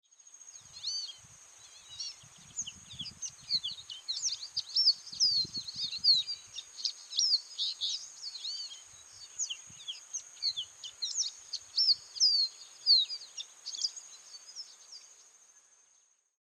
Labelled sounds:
Tawny-bellied Seedeater (Sporophila hypoxantha)
- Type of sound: song
- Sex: male
- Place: Tijucas do Sul, Paraná, Brazil
- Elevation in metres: 900
- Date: 2014-11-21 15:30